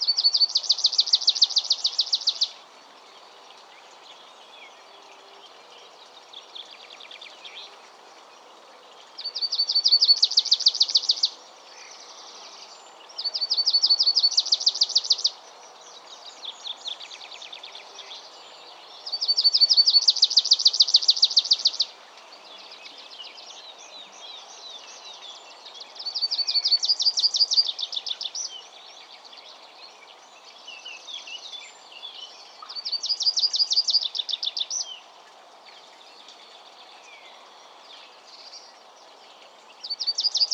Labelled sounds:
Tree Pipit (Anthus trivialis)
- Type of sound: song